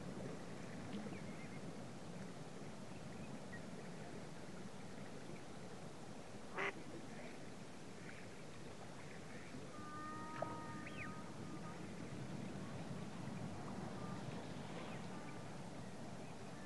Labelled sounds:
Mallard (Anas platyrhynchos)
- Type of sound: flight call